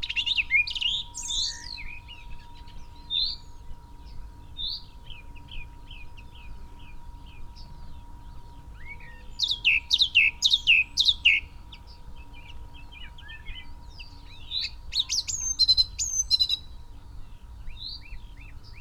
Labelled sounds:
Song Thrush (Turdus philomelos)
- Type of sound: song